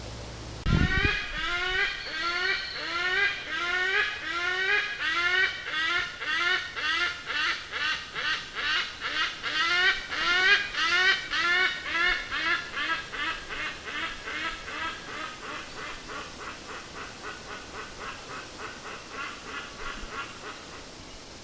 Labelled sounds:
Black-and-white-casqued Hornbill (Bycanistes subcylindricus)
- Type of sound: call
- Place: Zika Forest (near Kisubi), Wakiso, Central Region, Uganda
- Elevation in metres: 1100
- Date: 2005-11-26 12:00
- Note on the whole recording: No modification. In the Zika forest